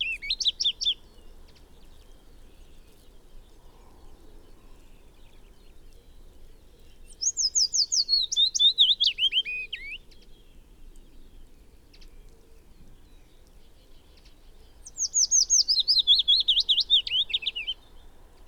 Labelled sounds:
Willow Warbler (Phylloscopus trochilus)
- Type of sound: song